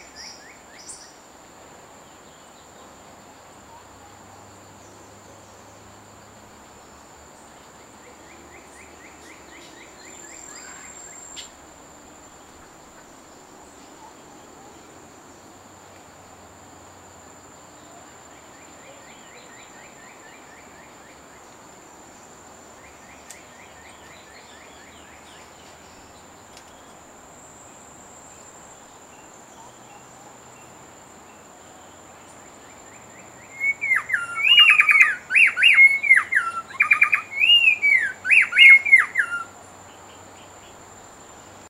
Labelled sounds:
Black-throated Wren (Pheugopedius atrogularis)